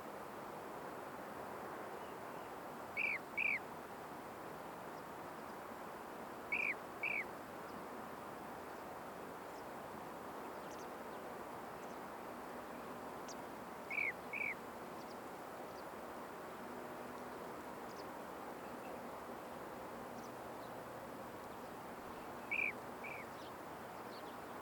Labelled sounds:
Blue-cheeked Bee-eater (Merops persicus)
- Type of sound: flight call